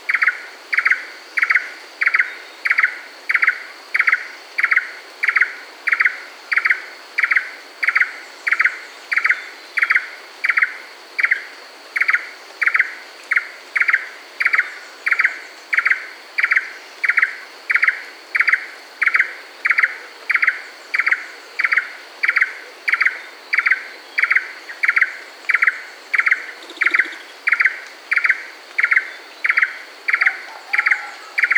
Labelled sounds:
Blue-eared Barbet (Psilopogon duvaucelii)
- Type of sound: song